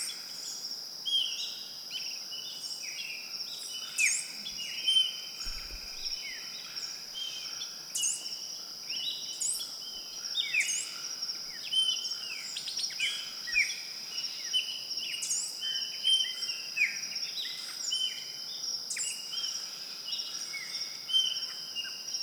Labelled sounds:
Chopi Blackbird (Gnorimopsar chopi)